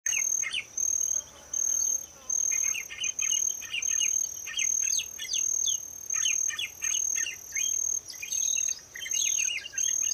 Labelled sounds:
Yellow-rumped Marshbird (Pseudoleistes guirahuro)
- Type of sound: song
- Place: Piscicultura - Goiânia, Goiânia, Goiás, Brazil
- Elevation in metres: 700
- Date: 2018-05-13 9:27